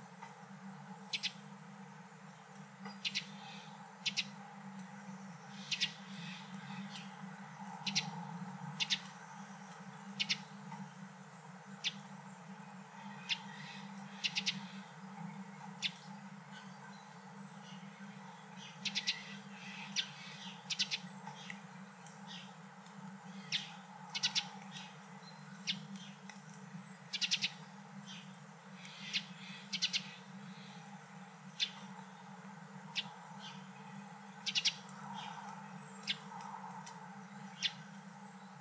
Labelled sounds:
Eurasian Tree Sparrow (Passer montanus)